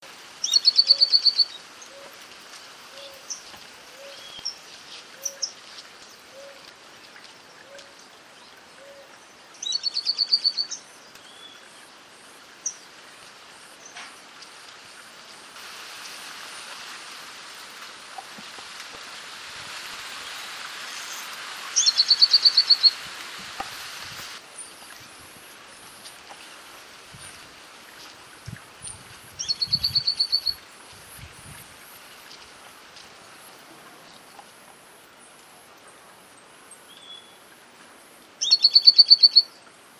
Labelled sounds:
Southern Beardless Tyrannulet (Camptostoma obsoletum)
- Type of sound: song
- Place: Reserva do Setor Sítio de Recreio Caraíbas-Goiânia, Goiás, Brazil
- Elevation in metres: 750
- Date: 2020-08-27 11:24